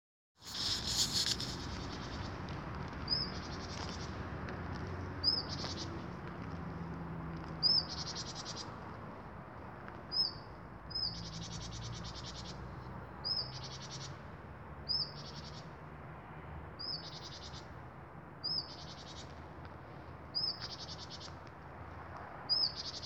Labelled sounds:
Great Tit (Parus major)
- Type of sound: alarm call
- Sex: male
- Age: adult
- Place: Shahroud, Shahrud, Semnan Province, Iran
- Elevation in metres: 1400
- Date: 2020-10-25 16:30